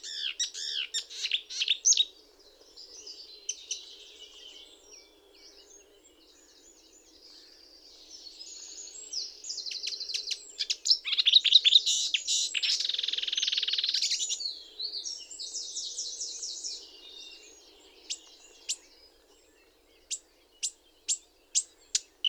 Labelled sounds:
Marsh Warbler (Acrocephalus palustris)
- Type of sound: song